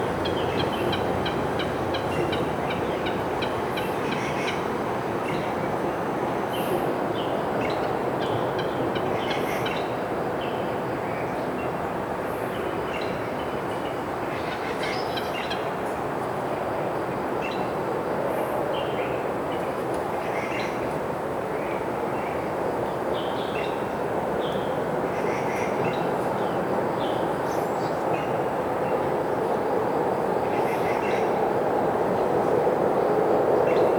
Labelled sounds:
Common Moorhen (Gallinula chloropus)
- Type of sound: call
- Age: adult
- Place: Taiwan, Nantou County, Taiwan Province
- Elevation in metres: 260
- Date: 2018-03-13 8:35